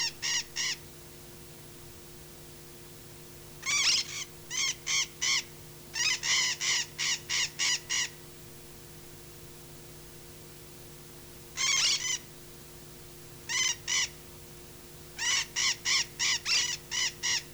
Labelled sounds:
Austral Parakeet (Enicognathus ferrugineus)
- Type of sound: call